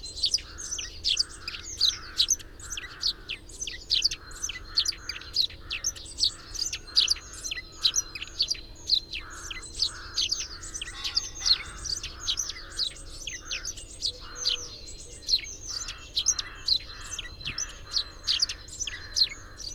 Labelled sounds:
Eurasian Tree Sparrow (Passer montanus)